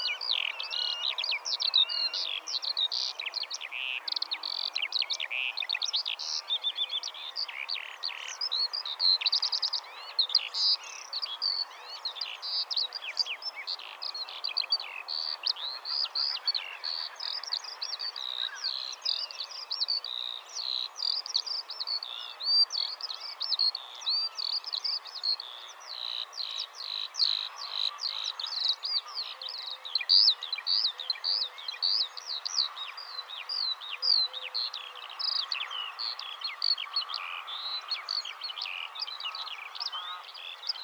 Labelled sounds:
Eurasian Skylark (Alauda arvensis)
- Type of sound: song